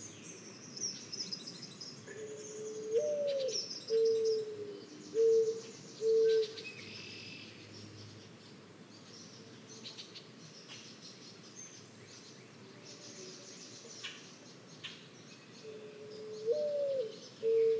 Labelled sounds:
Mourning Dove (Zenaida macroura)
- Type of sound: song